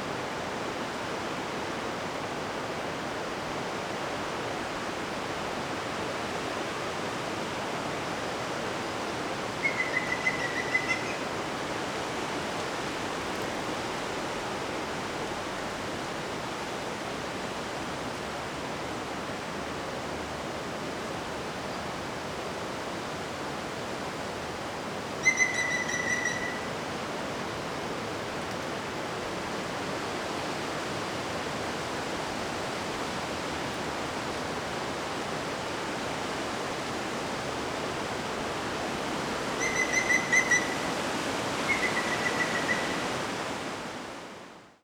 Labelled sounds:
Levaillant's Woodpecker (Picus vaillantii)
- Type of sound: song